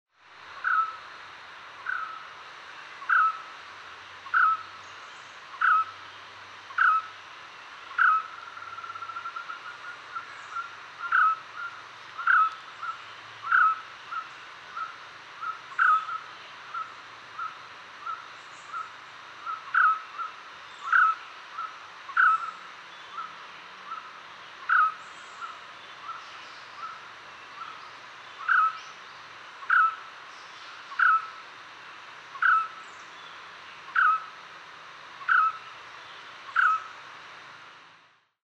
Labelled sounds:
Yellow-fronted Barbet (Psilopogon flavifrons)
- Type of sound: song
- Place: Kitulgala village area, Sri Lanka
- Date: 2016-03-20 8:00